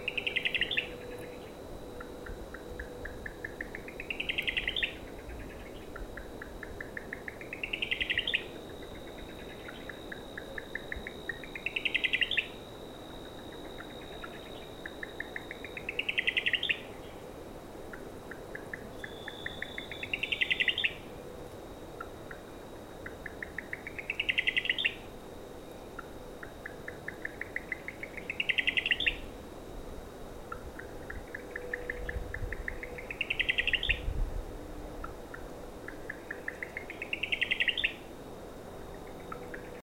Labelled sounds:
Buff-collared Nightjar (Antrostomus ridgwayi)
- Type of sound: song